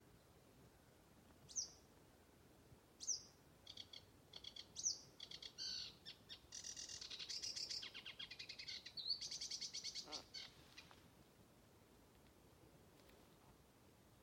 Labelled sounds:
Sedge Warbler (Acrocephalus schoenobaenus)
- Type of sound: song
- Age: adult
- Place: Vindhemsbron (near Uppsala), Uppsala, Uppsala län, Sweden
- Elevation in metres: 0
- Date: 2022-06-22 23:58